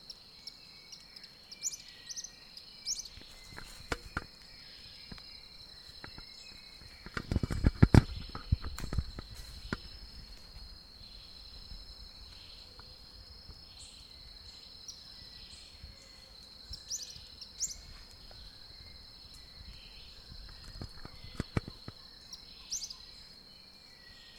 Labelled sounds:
Sao Paulo Tyrannulet (Phylloscartes paulista)